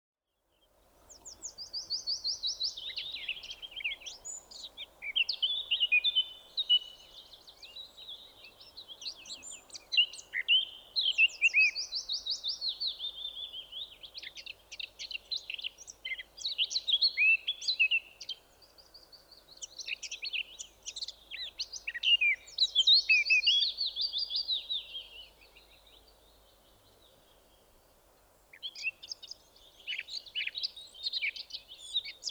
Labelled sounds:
Eurasian Blackcap (Sylvia atricapilla)
- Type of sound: song
- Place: Nes, Ringsaker, County of Hedmark, Norway
- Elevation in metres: 260
- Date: 2018-05-12 08:30